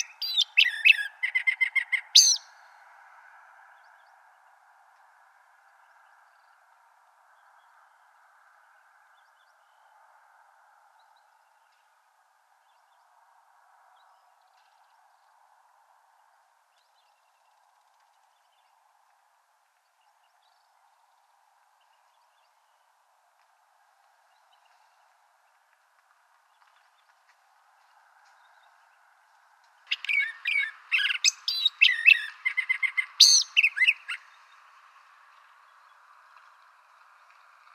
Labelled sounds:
Curve-billed Thrasher (Toxostoma curvirostre)
- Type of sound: dawn song